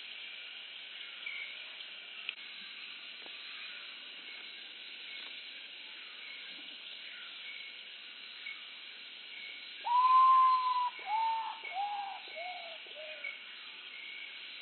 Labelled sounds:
Common Potoo (Nyctibius griseus)
- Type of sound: song